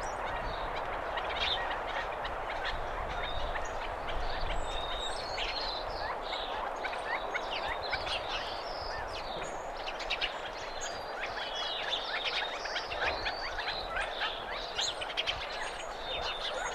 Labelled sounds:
Gambel's Quail (Callipepla gambelii)